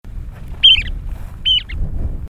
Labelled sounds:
Rufous-chested Plover (Charadrius modestus)
- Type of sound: Call
- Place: Cerro de la Bandera, Puerto Williams, Chile
- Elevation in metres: 600
- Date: 2010-01-18 13:00
- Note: Flush call